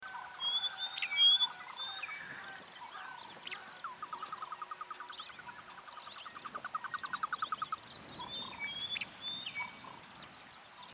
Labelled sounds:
African Pipit (Anthus cinnamomeus)
- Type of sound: call
- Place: Road past Engikaret, Monduli, Arusha Region, Tanzania
- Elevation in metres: 1400
- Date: 2017-11-12 07:39